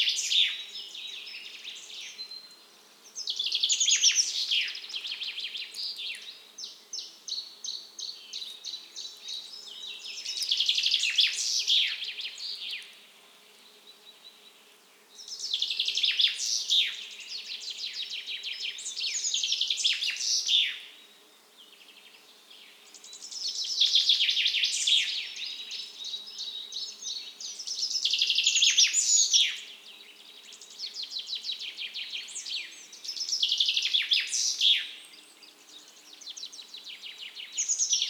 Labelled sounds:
Common Chaffinch (Fringilla coelebs)
- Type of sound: song